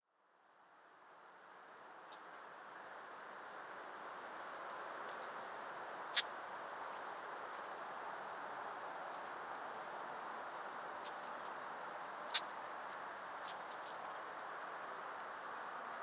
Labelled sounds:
Wren-like Rushbird (Phleocryptes melanops)
- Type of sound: call
- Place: Tranque La Cadellada, Batuco, Región Metropolitana, Chile
- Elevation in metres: 480
- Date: 2023-06-12 08:00
- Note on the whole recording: ZO030001 - Trabajador - Llamados.wav